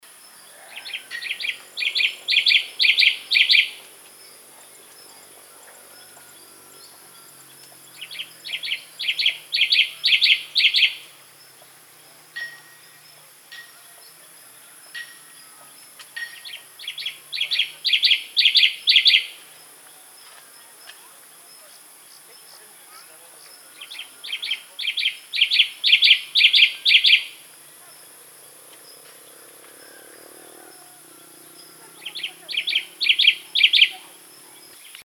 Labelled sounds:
Evergreen Forest Warbler (Bradypterus lopezi)
- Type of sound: song
- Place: Taita Hills, Ngangao Forest, Kenya
- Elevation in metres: 1800
- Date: 2018-12-01 09:00